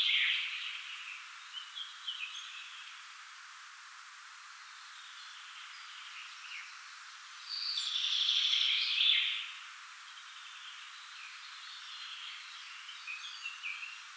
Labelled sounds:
Common Chaffinch (Fringilla coelebs)
- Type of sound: song